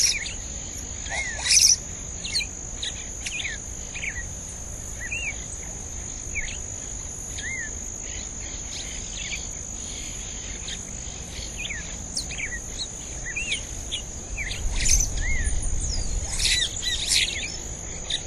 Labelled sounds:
Screaming Cowbird (Molothrus rufoaxillaris)
- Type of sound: song